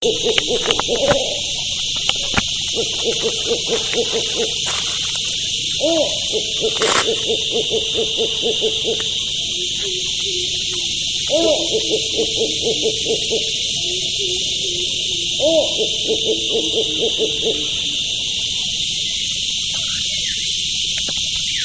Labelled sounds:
Spotted Wood Owl (Strix seloputo)
- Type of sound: call
- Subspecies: wiepkeni
- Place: Near Iwahig prison Palawan Philippines, Philippines
- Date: 2014-02-28 18:30
- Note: A pair emerging from some forest after dusk apparently to start hunting nearby fields